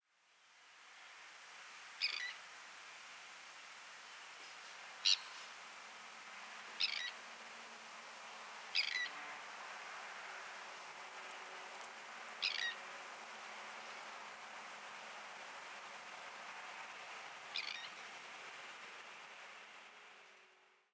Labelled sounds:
Sandwich Tern (Thalasseus sandvicensis)
- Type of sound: nocturnal flight call
- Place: Baix Ebre (near L'Ametlla de Mar), Tarragona, Catalunya, Spain
- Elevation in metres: 20
- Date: 2023-05-07 23:30